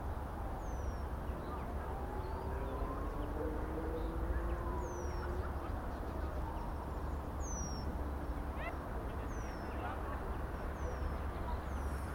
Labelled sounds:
Eurasian Penduline Tit (Remiz pendulinus)
- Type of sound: flight call
- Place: Oudenaarde, Oost-Vlaanderen, Vlaanderen, Belgium
- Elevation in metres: 10
- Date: 2018-10-21 10:30
- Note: I heard the sound coming up from a reedland flying to SW direction. It sounded different from the reed buntings that are abundant there. I hoped it would have been a penduline tit. But as I relisten to my recording I think it was a flying over blackbird or robin